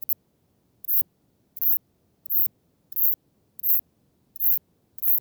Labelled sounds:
Two-toothed Bush-cricket (Thyreonotus bidens)
- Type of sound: calling song
- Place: (Extremadura - Badajoz) Monasterio de Santa Maria de Tentudia, 2016-07-02 loc 1, Spain
- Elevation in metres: 1085
- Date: 2016-08-12